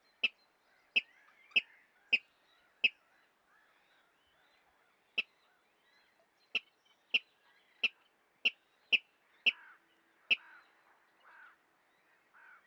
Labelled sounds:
Water Rail (Rallus aquaticus)
- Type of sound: song